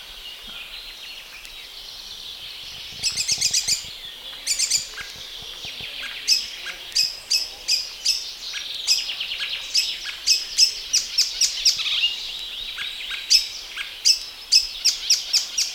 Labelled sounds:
Icterine Warbler (Hippolais icterina)
- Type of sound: song